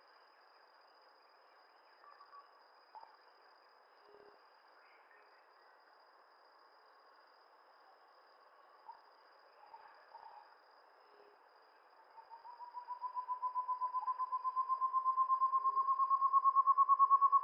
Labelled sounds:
Short-tailed Antthrush (Chamaeza campanisona)
- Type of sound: song